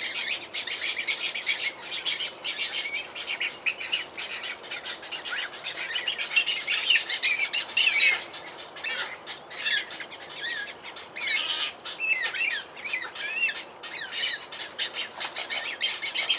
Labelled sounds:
Western Cattle Egret (Bubulcus ibis)
- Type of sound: begging call